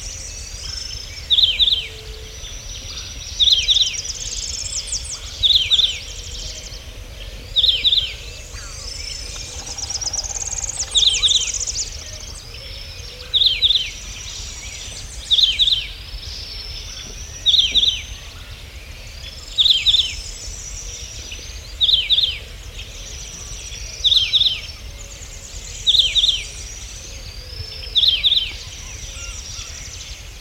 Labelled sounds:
Many-colored Chaco Finch (Saltatricula multicolor)
- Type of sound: song